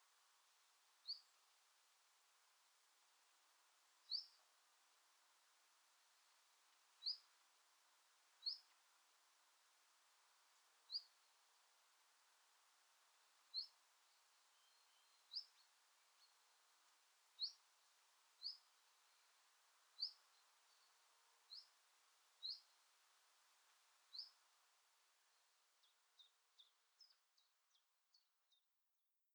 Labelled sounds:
Common Chiffchaff (Phylloscopus collybita)
- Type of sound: call